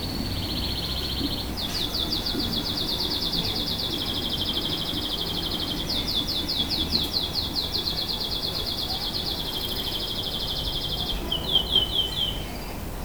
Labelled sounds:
Atlantic Canary (Serinus canaria)
- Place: Chorlton, Greater Manchester, England, United Kingdom
- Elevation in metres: 30
- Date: 2021-05-27 19:43
- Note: Mystery bird i have never seen but frequently heard this summer. It has two songs: 1. A single note repetitive call, mid range, rising slightly. Reminiscent of the soundtrack to the shower scene in Psycho 2. A mixed up staccato medley that sounds like a mixture of car alarms update: it's a (probably escaped, or very lost) canary!